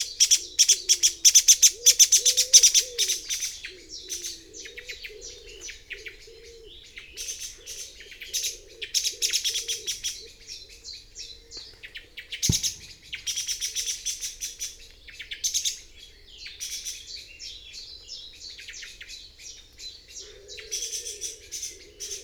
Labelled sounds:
Common Blackbird (Turdus merula)
- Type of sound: alarm call
- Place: Ryedale District (near Helperthorpe), North Yorkshire, England, United Kingdom
- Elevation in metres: 80
- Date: 2016-06-10 05:03